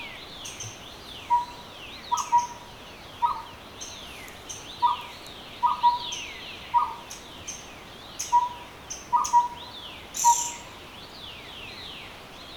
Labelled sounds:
Collared Owlet (Taenioptynx brodiei)
- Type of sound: song